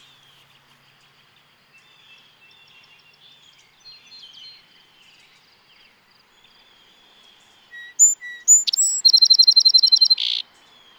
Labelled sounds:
Song Sparrow (Melospiza melodia)
- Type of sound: song